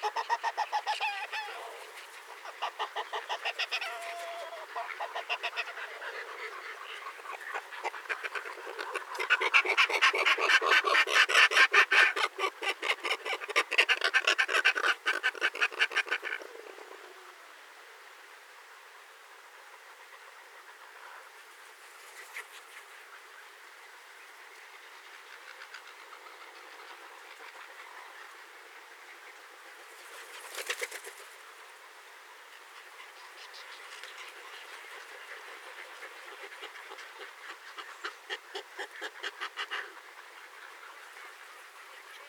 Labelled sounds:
Antarctic Petrel (Thalassoica antarctica)